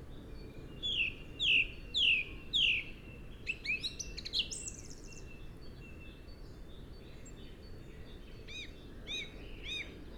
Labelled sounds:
Song Thrush (Turdus philomelos)
- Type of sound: song